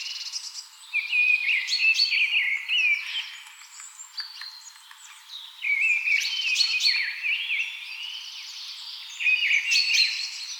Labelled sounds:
Mistle Thrush (Turdus viscivorus)
- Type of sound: song